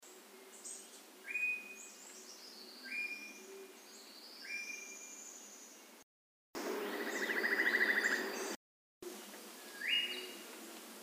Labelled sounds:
Black Pitohui (Melanorectes nigrescens)
- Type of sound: call
- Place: Gomdan village, Huon Peninsular, Papua New Guinea
- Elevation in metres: 1250
- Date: 2014-11-04 06:30